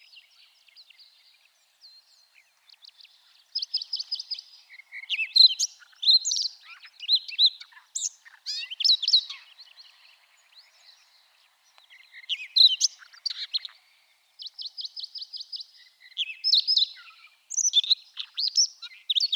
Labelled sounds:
Siberian Rubythroat (Calliope calliope)
- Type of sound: song